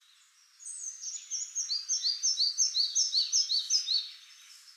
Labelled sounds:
Red-breasted Flycatcher (Ficedula parva)
- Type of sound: song
- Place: Castricum, Castricum, Noord-Holland, Netherlands
- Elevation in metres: 20
- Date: 2014-05-25 13:49